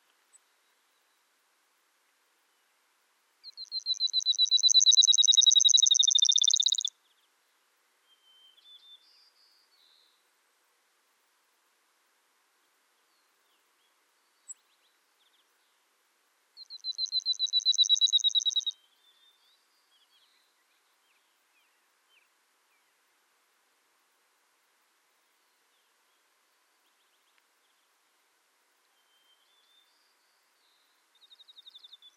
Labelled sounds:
Brewer's Sparrow (Spizella breweri)
- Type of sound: song